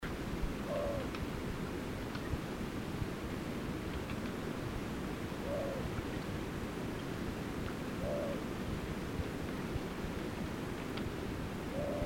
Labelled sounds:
Rufous-banded Owl (Strix albitarsis)
- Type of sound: single hoots
- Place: Carchi: Loma Laurel, Ecuador
- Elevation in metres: 2350
- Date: 1990-11-18